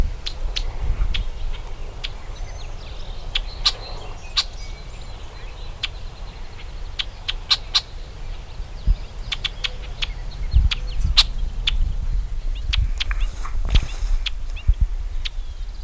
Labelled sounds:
Red-winged Blackbird (Agelaius phoeniceus)
- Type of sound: call
- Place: Michigan, Port Huron SGA, United States
- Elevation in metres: 250
- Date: 2008-06-19